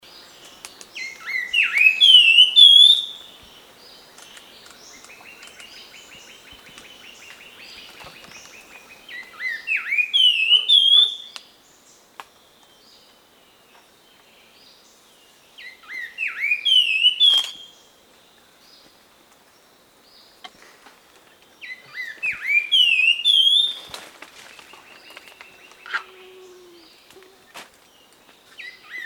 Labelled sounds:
Nava's Wren (Hylorchilus navai)
- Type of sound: song
- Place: El Ocote, Mexico
- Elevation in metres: 965
- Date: 2009-03-17